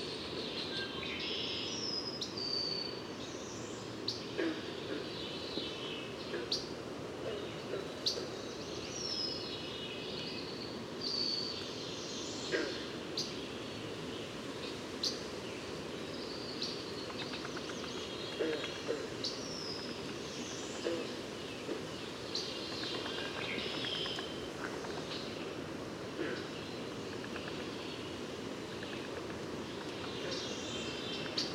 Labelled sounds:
Least Flycatcher (Empidonax minimus)